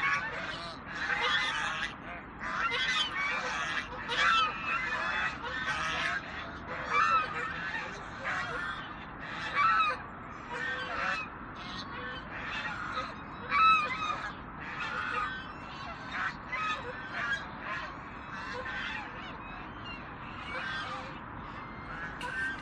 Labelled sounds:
Swan Goose (Anser cygnoides)